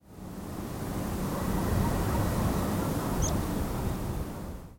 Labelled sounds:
Meadow Pipit (Anthus pratensis)
- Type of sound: flight call
- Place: Outeiro de S. Pedro, São João (near Abrantes), Abrantes, Santarém District, Portugal
- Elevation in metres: 130
- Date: 2013-10-10 08:00
- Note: Record amplified. Migrant flying overhead. Single call